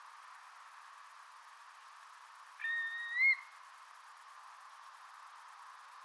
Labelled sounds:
Eurasian Curlew (Numenius arquata)
- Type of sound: nocturnal flight call
- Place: Bielefeld, North Rhine-Westphalia, Germany
- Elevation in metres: 110
- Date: 2021-07-27 00:37
- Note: NocMig recording. Slight noise reduction, highpass (1 kHz 36 db) & lowpass (6 kHz 36 db) filtered